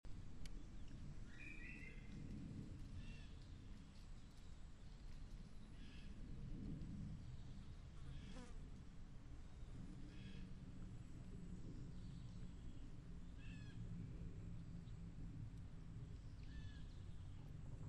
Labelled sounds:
Brown Tinamou (Crypturellus obsoletus)
- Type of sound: song
- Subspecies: punensis
- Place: Nor Yungas, Departamento de La Paz, Bolivia
- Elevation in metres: 1600
- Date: 2016-09-17 09:30